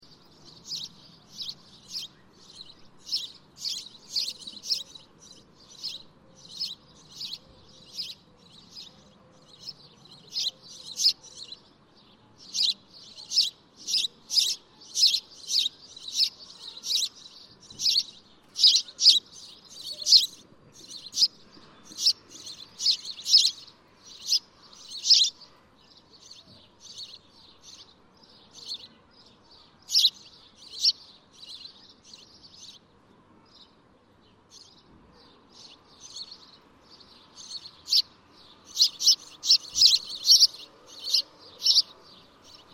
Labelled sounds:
House Sparrow (Passer domesticus)
- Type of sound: song
- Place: L'Estartit, Baix Empordà, Catalunya, Spain
- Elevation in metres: 0
- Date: 2021-07-17 18:30